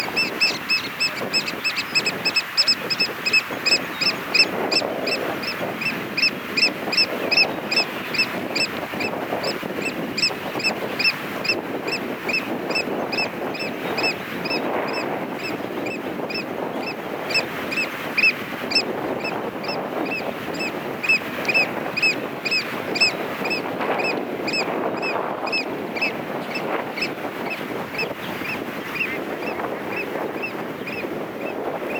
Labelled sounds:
Eurasian Oystercatcher (Haematopus ostralegus)
- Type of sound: alarm call, call
- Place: Holme Dunes, Norfolk, United Kingdom
- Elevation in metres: 0
- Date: 2020-05-16 12:07
- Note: Comments: Eurasian oystercatcher breeding colony. Same colony as XC559670. Recording modifications: HPF 1000 Hz, 12 dB; normalised peak amplitude to -3.0 db. Modified using Audacity. Recorded using Olympus LS-P1. Habitat (inc. vegetation and level): Coastal dunes. On the ground. Behaviour: Multiple birds calling from the ground. Sex (with ID cues): N/A. Weather and other conditions: Cloudy and windy afternoon. Comments on other birds: None